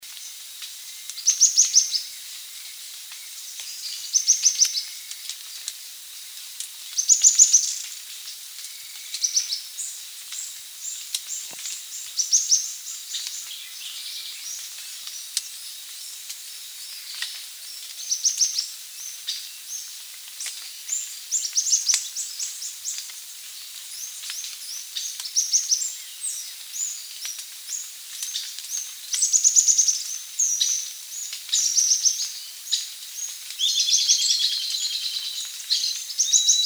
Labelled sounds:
Streaked Xenops (Xenops rutilans)
- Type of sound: song
- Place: Lençois, Bahia. Road to Remanso, Brazil
- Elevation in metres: 480
- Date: 1997-07-18 06:57